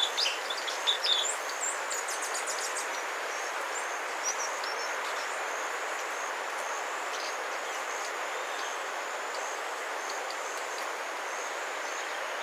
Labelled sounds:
Spot-throated Hummingbird (Thaumasius taczanowskii)